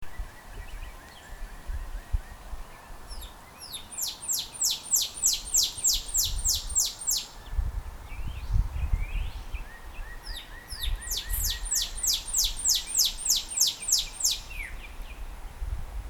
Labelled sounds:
Northern Cardinal (Cardinalis cardinalis)
- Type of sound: song
- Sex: male
- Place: Oyster Creek Park, Sugar Land, Fort Bend County, Texas, United States
- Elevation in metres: 20
- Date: 2015-04-07 12:30